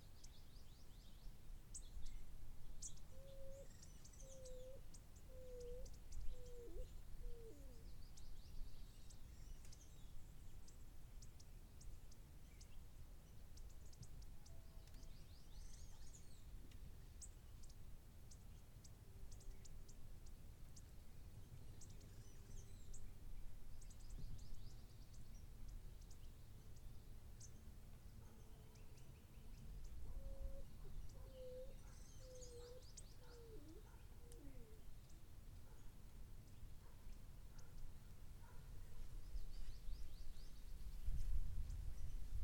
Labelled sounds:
Lesser Roadrunner (Geococcyx velox)
- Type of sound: song